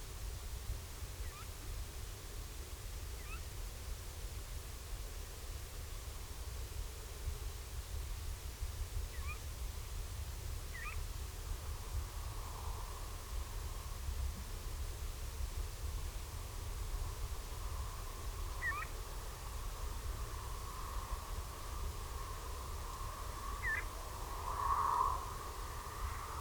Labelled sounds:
Red Knot (Calidris canutus)